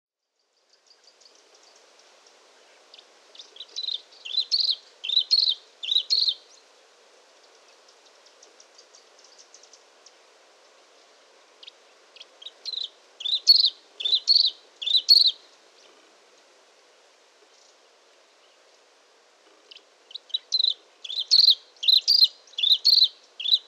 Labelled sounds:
Long-billed Crombec (Sylvietta rufescens)
- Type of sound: song
- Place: Manyeleti Game Reserve, South Africa
- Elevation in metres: 360
- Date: 2023-08-31 08:00